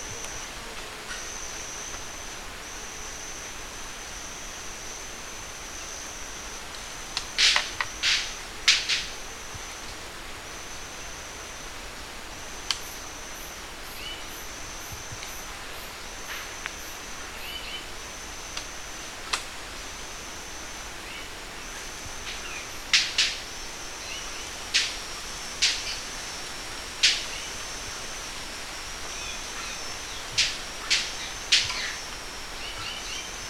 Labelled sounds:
White-bearded Manakin (Manacus manacus)
- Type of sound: wing snapping